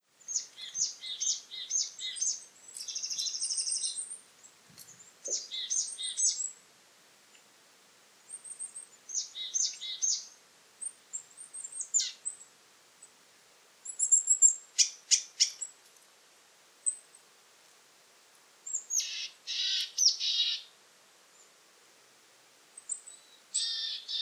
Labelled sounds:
Grey-headed Chickadee (Poecile cinctus)
- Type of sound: call
- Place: Degersjön, Umeå Municipality, Västerbottens län, Sweden
- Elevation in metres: 50
- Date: 2022-10-20 13:00